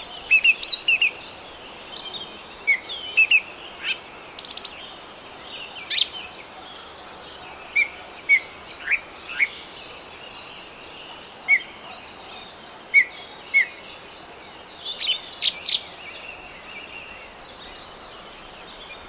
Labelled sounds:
Song Thrush (Turdus philomelos)
- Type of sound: song